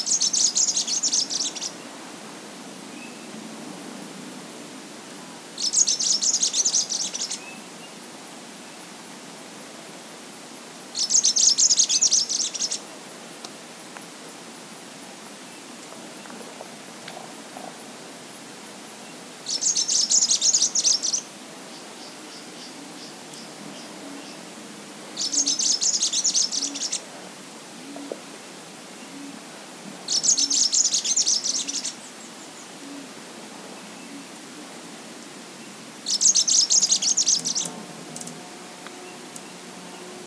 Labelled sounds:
Grey-bellied Flowerpiercer (Diglossa carbonaria)
- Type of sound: song